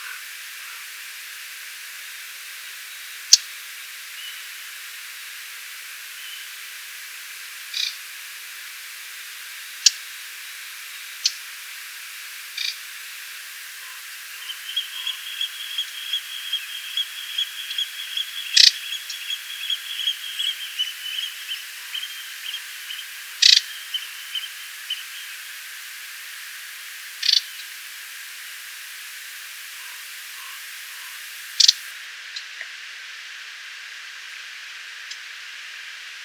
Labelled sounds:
Sedge Warbler (Acrocephalus schoenobaenus)
- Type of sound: call